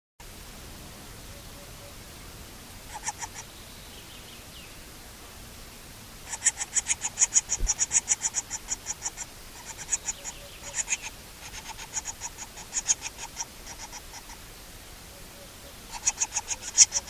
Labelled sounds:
Middle Spotted Woodpecker (Dendrocoptes medius)
- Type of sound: begging call
- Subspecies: medius
- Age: juvenile
- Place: Belchovi nivi, Strelcha, Pazardzhik Province, Bulgaria
- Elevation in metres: 600
- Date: 2015-06-03 14:20